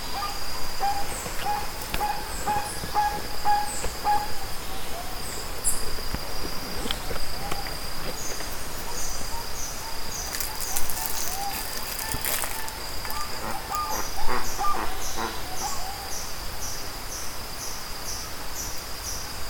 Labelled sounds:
Crested Guan (Penelope purpurascens)
- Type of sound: call